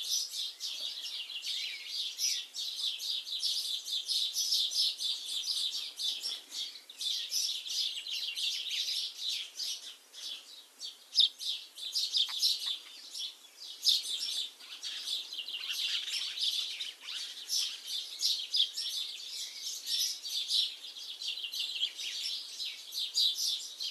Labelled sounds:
House Sparrow (Passer domesticus)